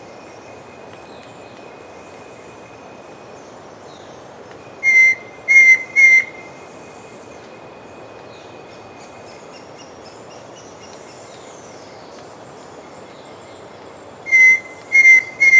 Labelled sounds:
White-bellied Antpitta (Grallaria hypoleuca)